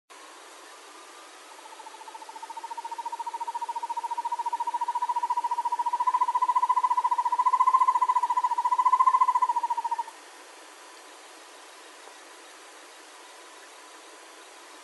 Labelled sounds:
Buff-fronted Owl (Aegolius harrisii)
- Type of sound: song
- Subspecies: iheringi
- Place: Paranã, Tocantins, Brazil
- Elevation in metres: 380
- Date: 2016-07-27 04:30